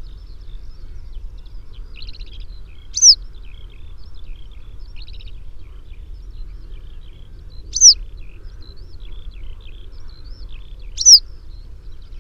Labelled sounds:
Western Yellow Wagtail (Motacilla flava)
- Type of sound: call